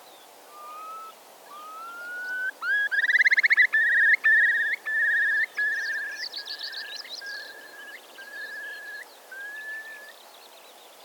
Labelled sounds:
Eurasian Curlew (Numenius arquata)
- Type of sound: call
- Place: De Zoom - Kalmthoutse Heide (near Kalmthout), Antwerpen, Vlaanderen, Belgium
- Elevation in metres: 20
- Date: 2019-05-11 00:00